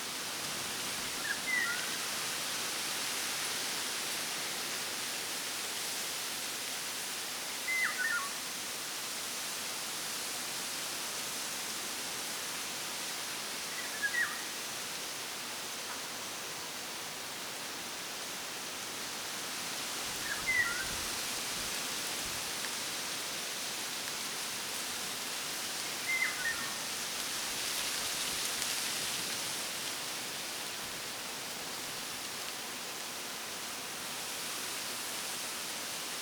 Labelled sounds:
Eurasian Golden Oriole (Oriolus oriolus)
- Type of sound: song